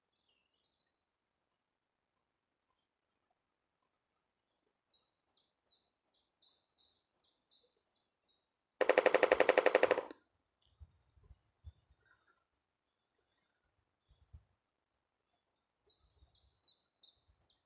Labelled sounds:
Eurasian Three-toed Woodpecker (Picoides tridactylus)
- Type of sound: drumming